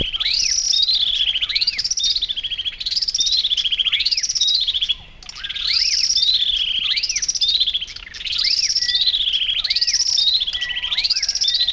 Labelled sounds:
Hunter's Cisticola (Cisticola hunteri)
- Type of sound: masl approx song
- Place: Castle Lodge Mount Kenya, Kenya
- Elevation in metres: 2100
- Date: 2023-04-04 10:30